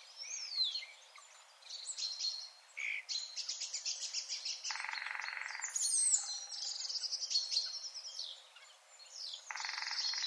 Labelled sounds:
Lesser Spotted Woodpecker (Dryobates minor)
- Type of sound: drumming